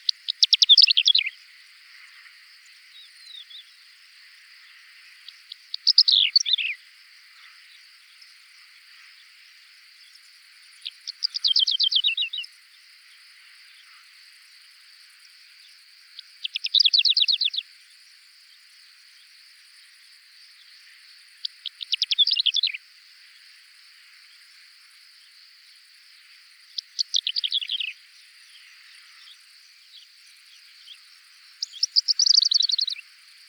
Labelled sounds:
Greater Short-toed Lark (Calandrella brachydactyla)
- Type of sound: song